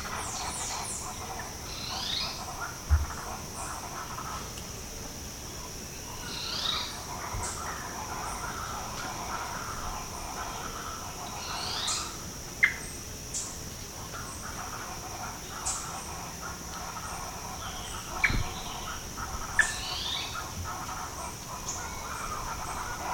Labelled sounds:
Black-tailed Myiobius (Myiobius atricaudus)